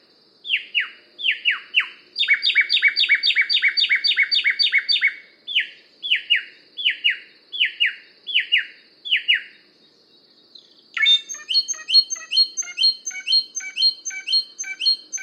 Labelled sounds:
Bare-throated Whistler (Pachycephala nudigula)
- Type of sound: song
- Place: Poco Ranaka, Kabupaten Manggarai Timur, Nusa Tenggara Timur, Indonesia
- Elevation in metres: 2000
- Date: 2017-06-28 06:30